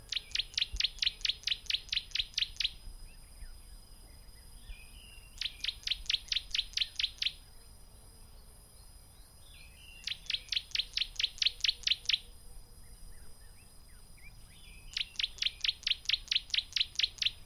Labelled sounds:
Green-backed Camaroptera (Camaroptera brachyura)
- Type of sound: song
- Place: Wild Fig Farm, Wild Fig Country Estate, South Africa
- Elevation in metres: 900
- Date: 2018-12-25 08:00